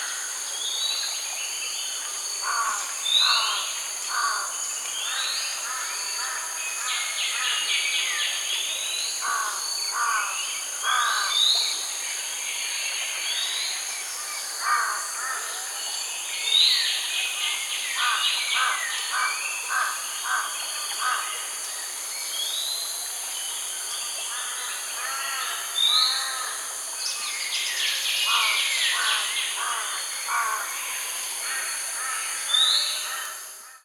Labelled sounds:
Large-billed Crow (Corvus macrorhynchos)
- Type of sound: call